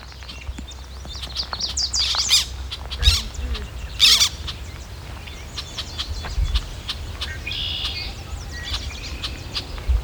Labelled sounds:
Black Tern (Chlidonias niger)
- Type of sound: flight call
- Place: George W. Meade SWA, Marathon County, Wisconsin, United States
- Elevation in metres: 340
- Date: 2023-06-22 8:06